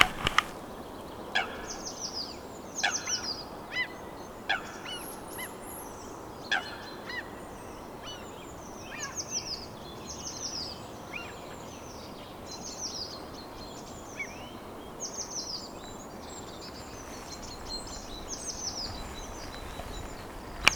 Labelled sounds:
Eurasian Coot (Fulica atra)
- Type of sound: call
- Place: Vartiokylänlahti, Helsinki, Uusimaa, Finland
- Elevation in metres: 0
- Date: 2020-04-10 06:00